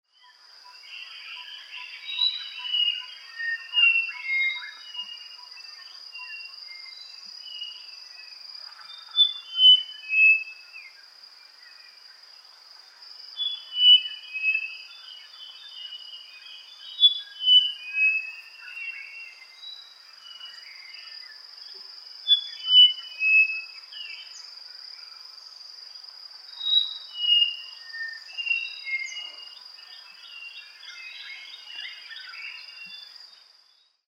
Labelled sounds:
Brown-throated Wattle-eye (Platysteira cyanea)
- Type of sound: song
- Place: Buhoma, Bwindi Impenetrable Forest, Uganda
- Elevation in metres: 1500
- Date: 2015-03-01 16:40
- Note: Two or more individuals vocalizing. Habitat: secondary evergreen forest